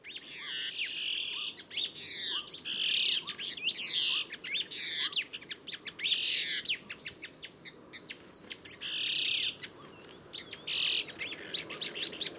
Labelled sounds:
Bar-throated Minla (Actinodura strigula)
- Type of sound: song
- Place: Doi Inthanon National Park, Chiang Mai, Thailand
- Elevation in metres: 1600
- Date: 2015-02-21 10:30